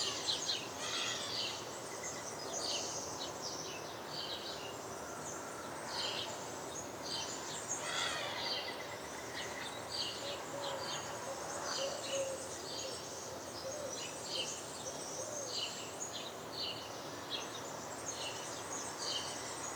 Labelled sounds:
European Serin (Serinus serinus)
- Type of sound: song